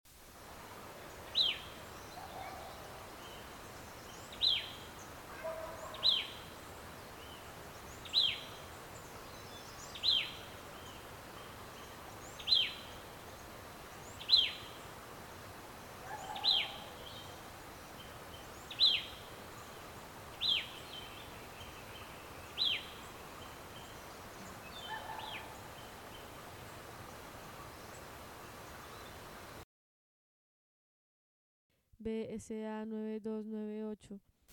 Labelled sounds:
Smoke-colored Pewee (Contopus fumigatus)
- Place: Vereda Carrizal, Sisavita, Colombia
- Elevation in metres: 2000
- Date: 2002-03-04